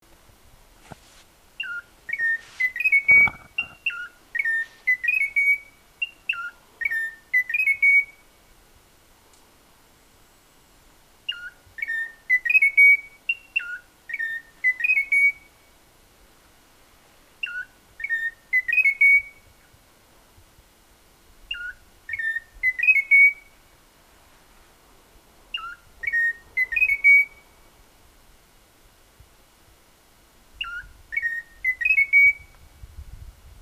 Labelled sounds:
Munchique Wood Wren (Henicorhina negreti)
- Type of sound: song
- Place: El 18, Valle del Cauca, Colombia
- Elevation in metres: 1900
- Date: 2010-02-02 09:10